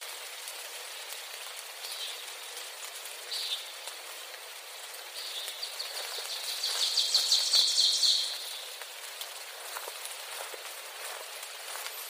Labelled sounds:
Ovenbird (Seiurus aurocapilla)
- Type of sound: song
- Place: Milton, Sussex County, Delaware, United States
- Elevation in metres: 0
- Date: 2016-06-09 19:30
- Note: Strange Ovenbird song. Filtered and amplified